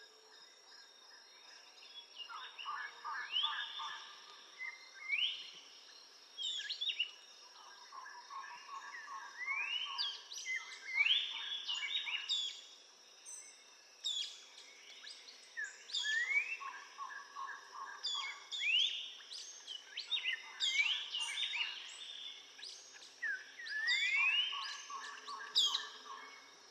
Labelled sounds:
Social Flycatcher (Myiozetetes similis)